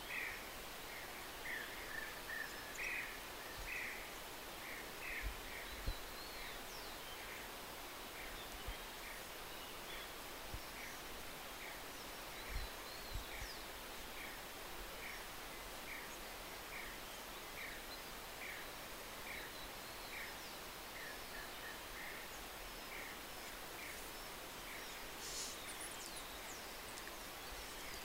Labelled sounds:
Tawny-breasted Tinamou (Nothocercus julius)